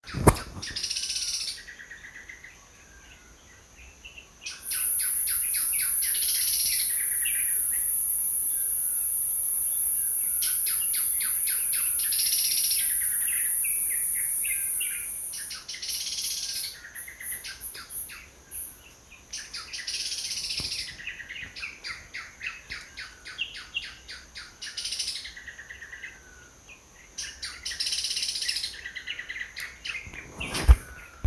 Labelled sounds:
Yellow-eyed Bristlebill (Bleda ugandae)
- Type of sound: call
- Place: Kakindo, Missenyi, Kagera Region, Tanzania
- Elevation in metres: 1200
- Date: 2023-02-06 10:30